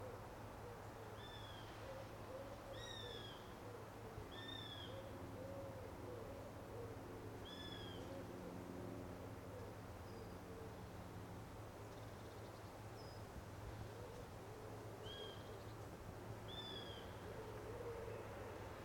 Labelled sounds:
Eurasian Sparrowhawk (Accipiter nisus)
- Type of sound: begging call, call
- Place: Oxford, Oxfordshire, England, United Kingdom
- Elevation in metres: 60
- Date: 2022-07-30 10:03